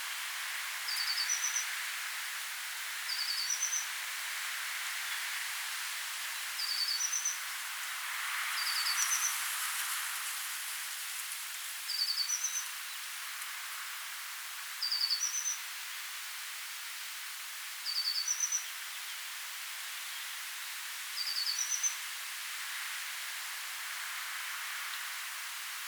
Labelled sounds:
Eurasian Blue Tit (Cyanistes caeruleus)
- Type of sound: song